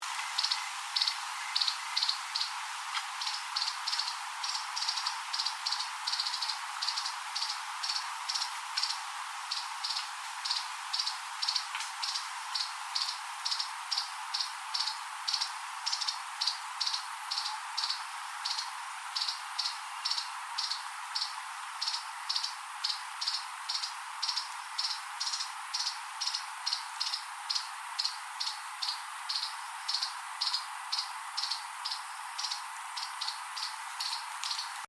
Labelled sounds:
African Firefinch (Lagonosticta rubricata)
- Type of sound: alarm call
- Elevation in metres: 1560
- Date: 2008-05-28 10:00
- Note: woodland and riparian scrub, alarm call